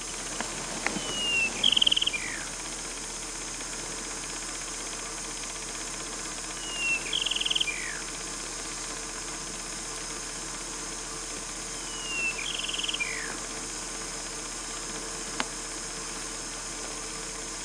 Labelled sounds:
African Rock Pipit (Anthus crenatus)
- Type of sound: song
- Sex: male
- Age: adult
- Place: Driekop, Philippolis, Free State, South Africa
- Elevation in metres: 1400
- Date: 2005-10-05 15:00